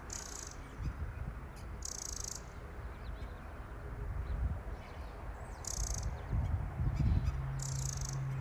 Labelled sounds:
Eurasian Wren (Troglodytes troglodytes)
- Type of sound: call
- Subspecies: zetlandicus
- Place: Shop (near Virkie), Shetland Islands, Scotland, United Kingdom
- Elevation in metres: 30
- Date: 2023-10-23 08:30
- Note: Series of calls, presumably contact calls, from one of two birds present